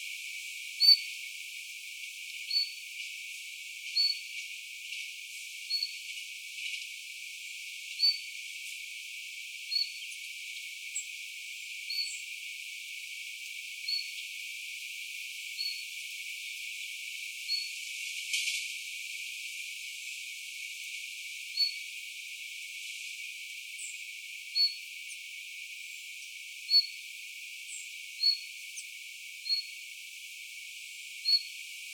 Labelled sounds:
Thrush Nightingale (Luscinia luscinia)
- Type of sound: alarm call